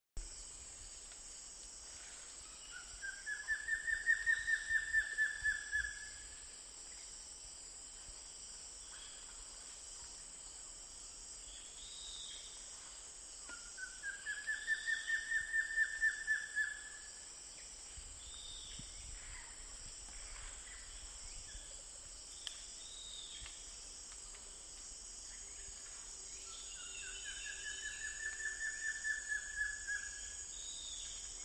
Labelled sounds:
Buff-throated Woodcreeper (Xiphorhynchus guttatus)
- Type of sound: song
- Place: San Lorenzo, Loreto, Peru
- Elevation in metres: 160
- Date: 2013-06-21